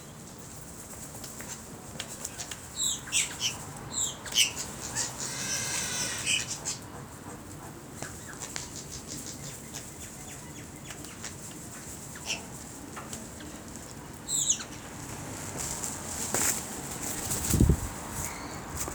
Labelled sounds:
Common Myna (Acridotheres tristis)
- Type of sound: song